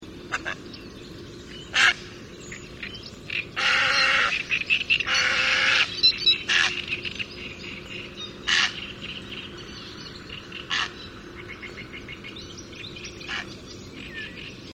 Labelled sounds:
Purple Heron (Ardea purpurea)
- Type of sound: flight call
- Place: Torres de Segre, Segrià, Catalunya, Spain
- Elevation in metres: 120
- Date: 2021-06-26 08:00